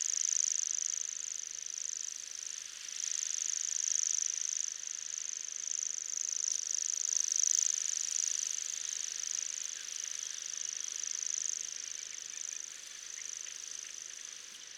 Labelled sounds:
Common Grasshopper Warbler (Locustella naevia)
- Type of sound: song